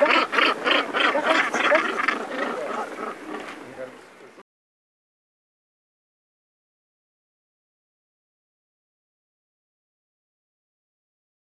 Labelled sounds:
Northern Gannet (Morus bassanus)
- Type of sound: call